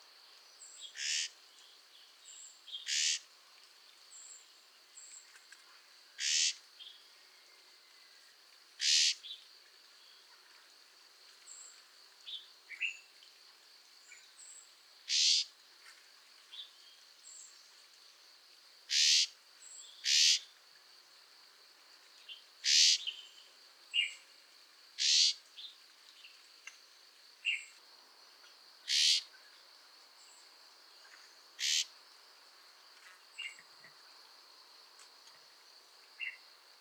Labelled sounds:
Grey Bush Chat (Saxicola ferreus)
- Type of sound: call
- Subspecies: haringtoni
- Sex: female
- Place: Tai Mei Tuk Catchment, Tai Po, New Territories, China
- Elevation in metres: 80
- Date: 2021-11-16 07:30
- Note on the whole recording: Clearing in degraded evergreen broadleaf secondary woodland. Normalised, NR, 12dB HP at 1500Hz